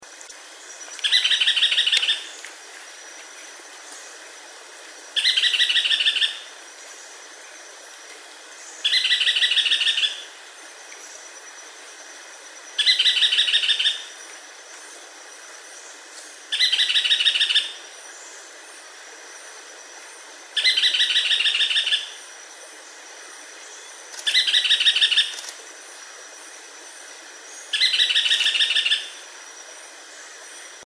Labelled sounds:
White-eyed Foliage-gleaner (Automolus leucophthalmus)
- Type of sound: song
- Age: adult
- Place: Pirenópolis, Goiás, Sítio lavrinhas, Brazil
- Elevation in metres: 1100
- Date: 2021-12-27 10:00
- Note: Together with Jayrson Araújo e Estevão Santos!